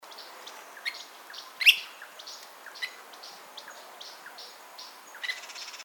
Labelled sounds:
Nutting's Flycatcher (Myiarchus nuttingi)
- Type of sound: call
- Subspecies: inquietus
- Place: Zipolite, Oaxaca, Mexico
- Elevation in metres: 50
- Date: 2009-03-07 17:58
- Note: Same bird as XC31674